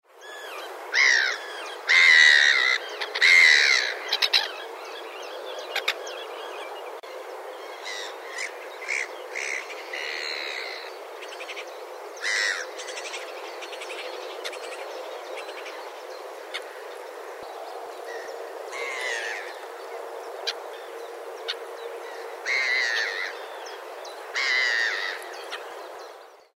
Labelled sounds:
Black-headed Gull (Chroicocephalus ridibundus)
- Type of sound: call
- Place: Waterwijk, Ypenburg, Den Haag, ZH, Netherlands
- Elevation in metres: -4
- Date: 2011-07-07 05:05
- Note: [52.037, 4.376]